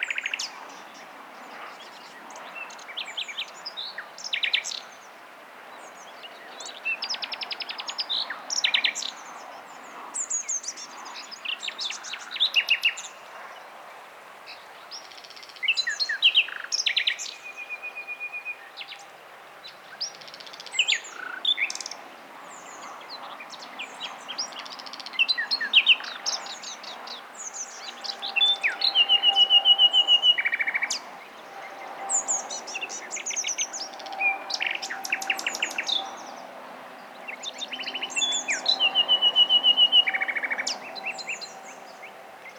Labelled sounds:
Common Nightingale (Luscinia megarhynchos)
- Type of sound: song